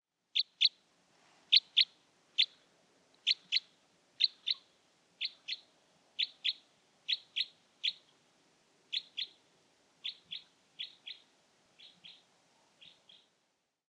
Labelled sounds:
Red Crossbill (Loxia curvirostra)
- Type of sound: flight call
- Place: Bäcksjön, Umeå, Västerbottens län, Sweden
- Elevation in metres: 70
- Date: 2023-12-28 09:00
- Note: SNR 58dB (ISO/ITU). Call type N4/C